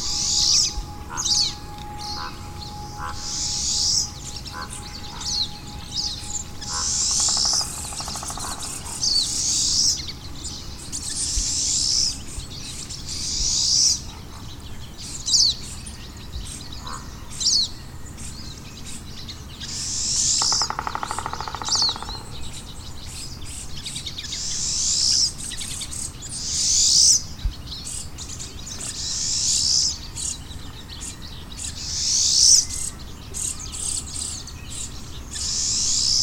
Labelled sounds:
Pine Siskin (Spinus pinus)
- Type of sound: call